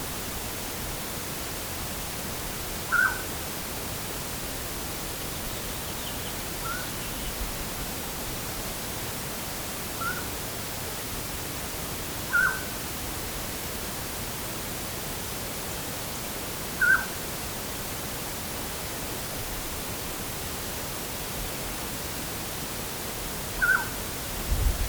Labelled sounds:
Mountain Quail (Oreortyx pictus)
- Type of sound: call